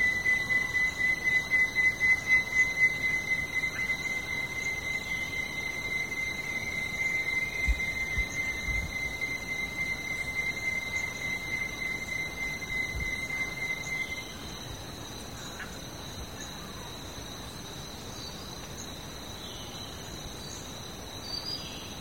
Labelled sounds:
Southern Nightingale-Wren (Microcerculus marginatus)
- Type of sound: Two songs